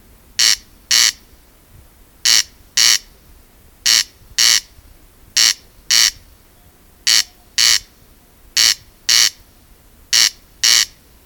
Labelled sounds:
Corn Crake (Crex crex)
- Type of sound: song